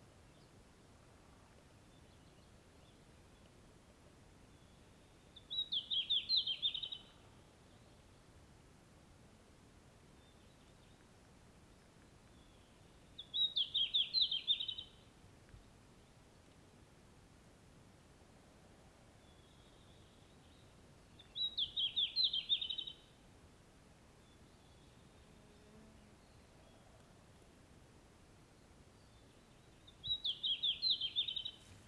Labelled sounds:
Red-flanked Bluetail (Tarsiger cyanurus)
- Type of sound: song